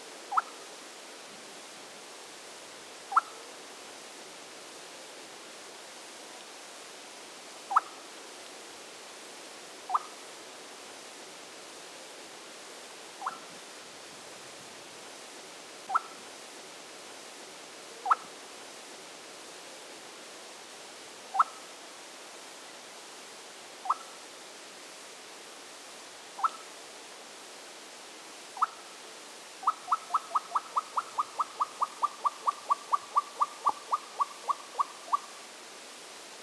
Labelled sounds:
Moustached Turca (Pteroptochos megapodius)